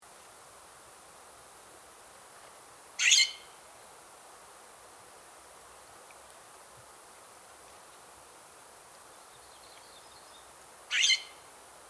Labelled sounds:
Woodhouse's Scrub Jay (Aphelocoma woodhouseii)
- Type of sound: call
- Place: Savory Spring, Nye County, Nevada, United States
- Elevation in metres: 2300
- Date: 2023-06-11 07:00
- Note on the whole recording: About 10m away in pinyon-juniper forest